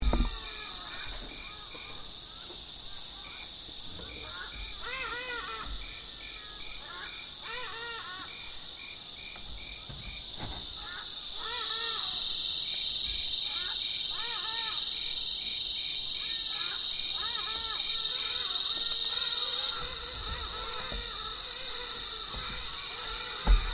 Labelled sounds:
Hadada Ibis (Bostrychia hagedash)
- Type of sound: song
- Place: Lobeke National Park, Gran Savanna, platform, Cameroon
- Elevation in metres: 400
- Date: 2019-03-14 16:30